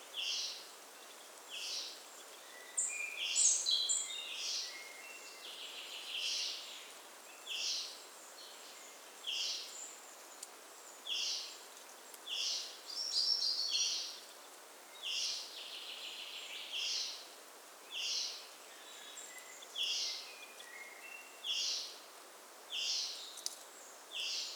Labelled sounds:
Common Chaffinch (Fringilla coelebs)
- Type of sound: call